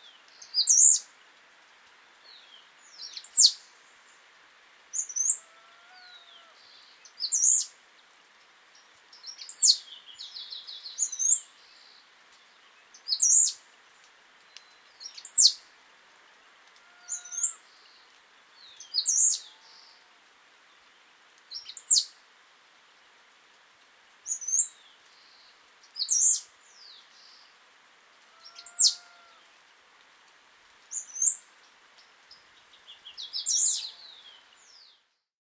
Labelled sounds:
Grey-browed Brushfinch (Arremon assimilis)